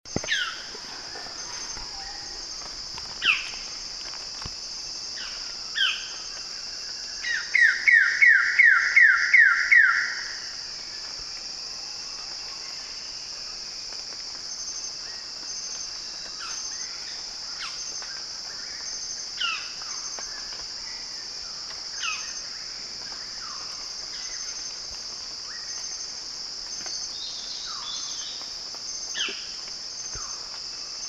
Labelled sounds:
Wilson's Bird-of-paradise (Diphyllodes respublica)
- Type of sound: call, song
- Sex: female, male
- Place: Kota Waisai, Kabupaten Raja Ampat, Papua Barat, Indonesia
- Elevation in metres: 110
- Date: 2018-11-11 07:11
- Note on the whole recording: Two males still displaying for two females. Same birds as in xc445016 and xc445017